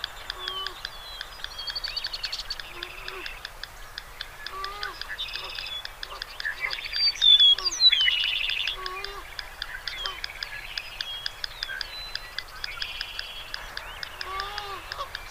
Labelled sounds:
Yellow Rail (Coturnicops noveboracensis)
- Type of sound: song